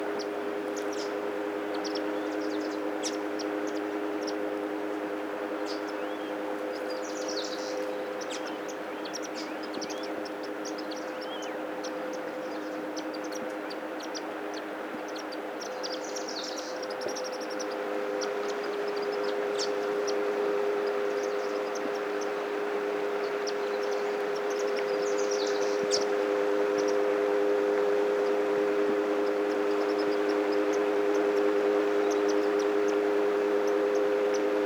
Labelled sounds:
African Silverbill (Euodice cantans)
- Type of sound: call
- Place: Wadi Darbat, Dhofar Governorate, Oman
- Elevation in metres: 200
- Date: 2021-11-07 13:00